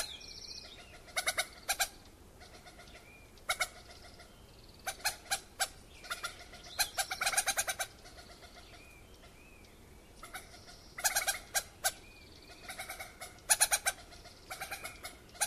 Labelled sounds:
Chestnut-throated Huet-huet (Pteroptochos castaneus)
- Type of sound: call